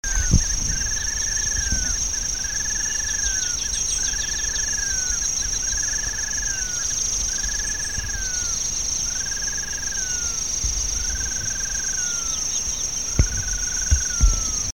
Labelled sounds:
Ash-throated Crake (Mustelirallus albicollis)
- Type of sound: song
- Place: About 1.5 km north of El Porvenir. El Porvenir, Beni Biological Station (Beni)., Bolivia
- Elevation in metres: 200
- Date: 1995-09-02 8:10